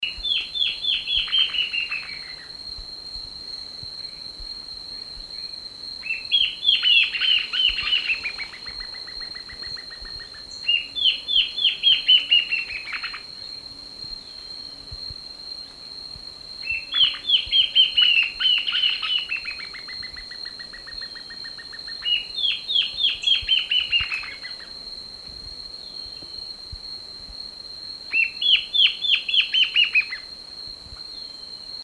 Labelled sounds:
Parker's Antbird (Cercomacroides parkeri)
- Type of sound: song
- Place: RNA Arrierito Antioqueño, Anorí, Antioquia, Colombia
- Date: 2009-02-10 8:30